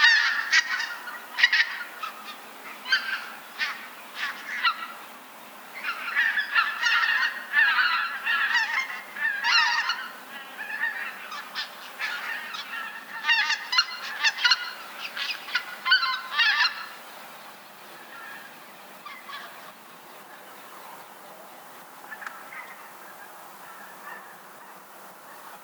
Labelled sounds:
Greater White-fronted Goose (Anser albifrons)